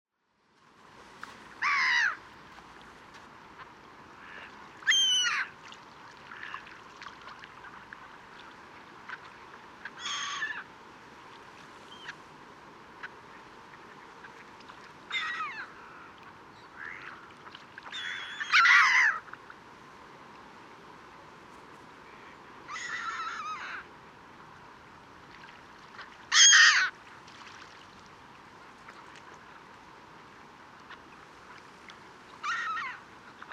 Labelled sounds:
Black-headed Gull (Chroicocephalus ridibundus)
- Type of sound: flight call
- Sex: female, male
- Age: adult, juvenile
- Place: Middle Vistula, Tarchomin, Warsaw, Poland
- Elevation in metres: 70
- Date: 2020-01-17 14:00